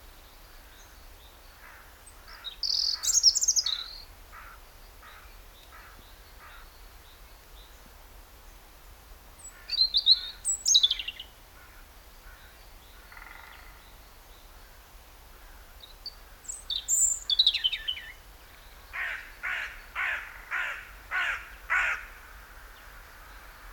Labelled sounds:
European Robin (Erithacus rubecula)
- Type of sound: song
- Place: Zagreb, Grad Zagreb, Grad Zagreb, Croatia
- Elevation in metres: 110
- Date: 2024-02-18 10:00